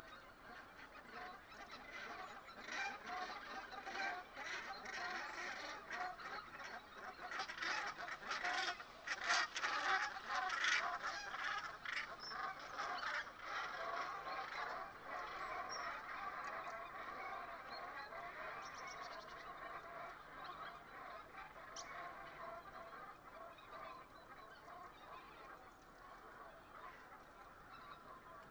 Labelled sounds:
Brant Goose (Branta bernicla)
- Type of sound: call
- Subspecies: hrota
- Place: Borough District of Wexford (near Ardcavan Strand), Wexford, County Wexford, Ireland
- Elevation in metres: 0
- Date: 2024-01-07 15:30
- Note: Passing birds